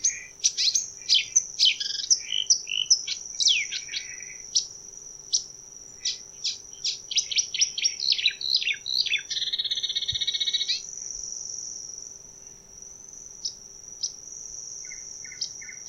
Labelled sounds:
Marsh Warbler (Acrocephalus palustris)
- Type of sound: song